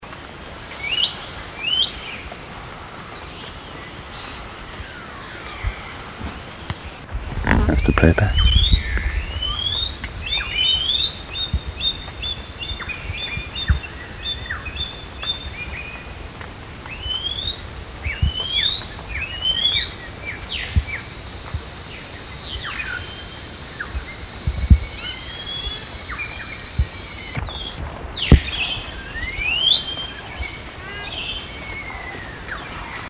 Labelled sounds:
Steel-blue Flycatcher (Myiagra ferrocyanea)
- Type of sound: song
- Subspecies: ferrocyanea
- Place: Mt Austen, Guadalcanal, Solomon Islands
- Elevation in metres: 360
- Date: 2006-12-10 06:10
- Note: Same species giving all 3 call types? Tape ref. B 231-232, 236-238, 240